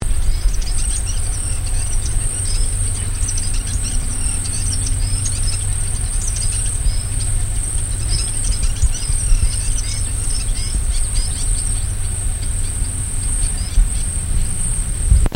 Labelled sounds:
Streak-headed Mannikin (Mayrimunia tristissima)
- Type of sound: song
- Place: Mile 21, Freeport, Papua, Indonesia
- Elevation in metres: 130
- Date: 1997-02-16 13:50